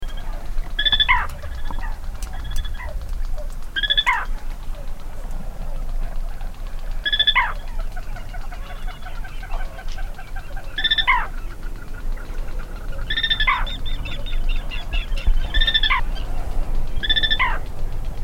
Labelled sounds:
Black Rail (Laterallus jamaicensis)
- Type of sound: song
- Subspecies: tuerosi
- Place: SW shore Lago Junin, Junin dept., Peru
- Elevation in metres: 4100
- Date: 2016-08-16 19:00
- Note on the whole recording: Natural, unprovoked recording of unseen bird, approx 3m distance in dense reeds with ~20cm of water. Amplified (~4db). Same individual as XC331511